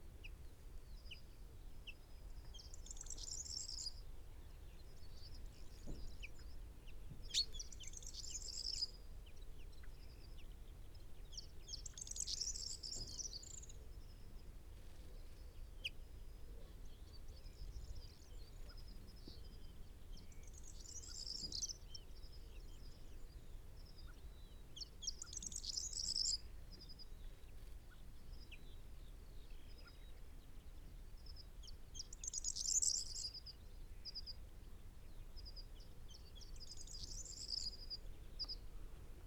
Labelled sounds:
Corn Bunting (Emberiza calandra)
- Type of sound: song
- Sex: male
- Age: adult
- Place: Ryedale District, (near West Lutton), North Yorkshire, England, United Kingdom
- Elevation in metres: 100
- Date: 2021-04-09 07:20